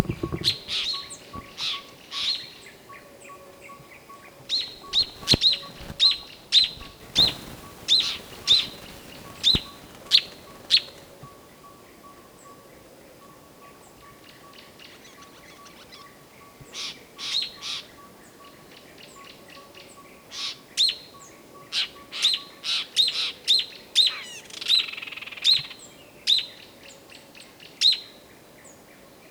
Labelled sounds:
Black-backed Puffback (Dryoscopus cubla)
- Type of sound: call, song
- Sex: female, male
- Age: adult
- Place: Highridge (near Nairobi), Westlands, Nairobi County, Kenya
- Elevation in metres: 1700
- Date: 2023-06-08 07:00